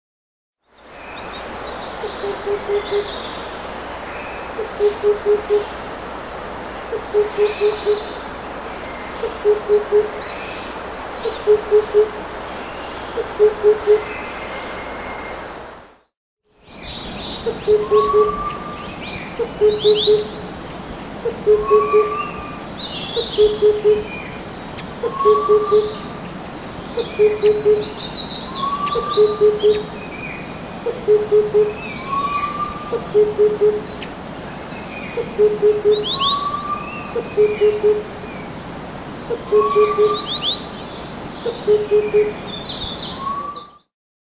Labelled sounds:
Himalayan Cuckoo (Cuculus saturatus)
- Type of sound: song
- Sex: male
- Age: adult
- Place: Zigkizur camp, lower Apsuwa valley, Sankhuwasabha (near Yaphu), Koshi, Eastern Development Region, Nepal
- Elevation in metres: 2300
- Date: 1990-04-07 07:30